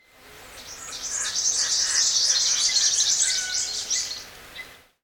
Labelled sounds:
Red-backed Fairywren (Malurus melanocephalus)
- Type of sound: song
- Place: Koah, Queensland, Australia
- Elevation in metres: 420
- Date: 2013-11-02 08:30